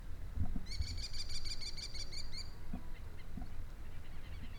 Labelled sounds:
American Kestrel (Falco sparverius)
- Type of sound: song
- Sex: male
- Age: adult
- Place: Federal, Entre Ríos, Argentina
- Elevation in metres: 70
- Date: 2020-05-29 07:30